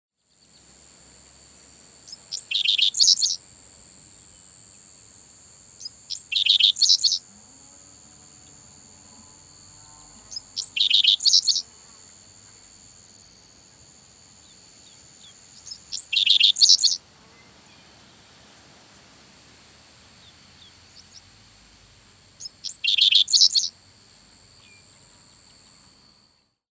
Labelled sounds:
Dickcissel (Spiza americana)
- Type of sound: song
- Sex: male
- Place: south of Kingsville, Kleberg County, Texas, United States
- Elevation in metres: 10
- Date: 2015-05-15 10:52
- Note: on fence